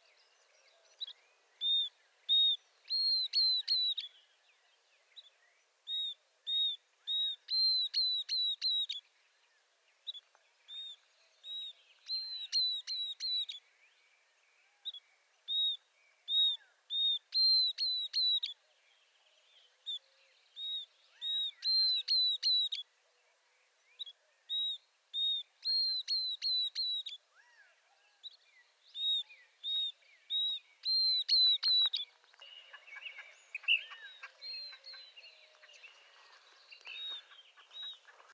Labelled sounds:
Northern Beardless Tyrannulet (Camptostoma imberbe)
- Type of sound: dawn song